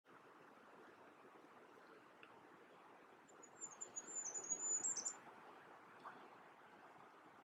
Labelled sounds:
Goldcrest (Regulus regulus)
- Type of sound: song
- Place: Cimalmotto, Vallemaggia, Ticino, Switzerland
- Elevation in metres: 1400
- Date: 2017-06-17 14:30